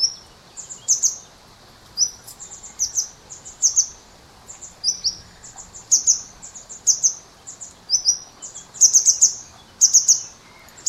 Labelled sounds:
Grey Wagtail (Motacilla cinerea)